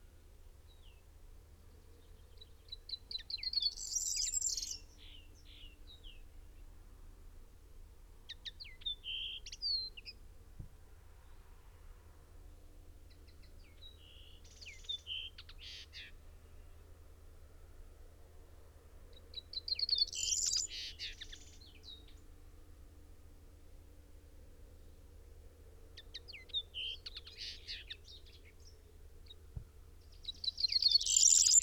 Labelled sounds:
Corn Bunting (Emberiza calandra)
- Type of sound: song
- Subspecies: calandra
- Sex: male
- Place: Ryedale District (near Helperthorpe), North Yorkshire, England, United Kingdom
- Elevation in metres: 80
- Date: 2014-04-29 08:30
- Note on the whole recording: Corn bunting soundscape ... not filtered ... parabolic